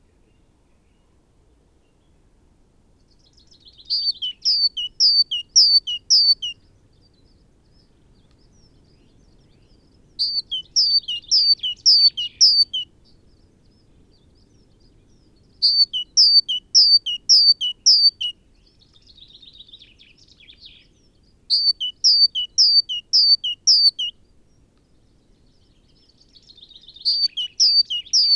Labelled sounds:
Great Tit (Parus major)
- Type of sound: song